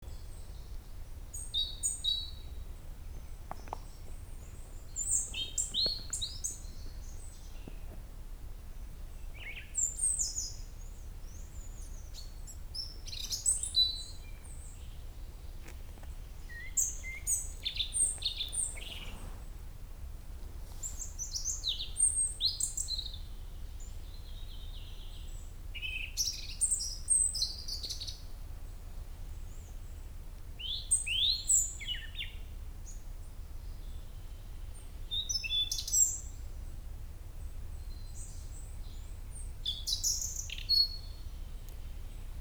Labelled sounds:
European Robin (Erithacus rubecula)
- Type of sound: song
- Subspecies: hyrcanus
- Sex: male
- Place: Sym, Astara, Azerbaijan
- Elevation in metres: 500
- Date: 2019-04-15 17:30